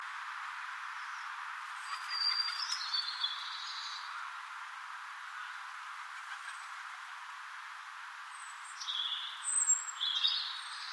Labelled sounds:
European Robin (Erithacus rubecula)
- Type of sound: song
- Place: Kensington Garden, London, England, United Kingdom
- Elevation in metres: 30
- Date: 2016-02-26 07:30